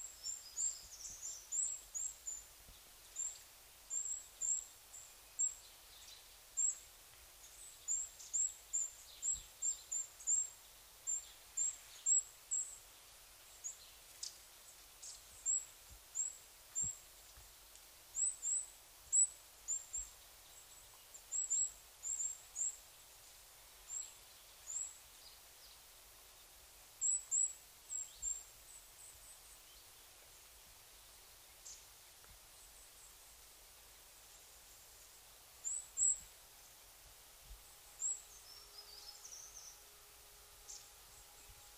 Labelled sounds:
Common Firecrest (Regulus ignicapilla)
- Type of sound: call